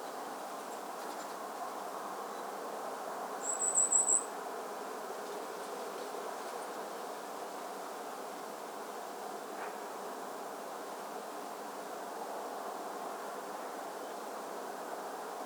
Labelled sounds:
Goldcrest (Regulus regulus)
- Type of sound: call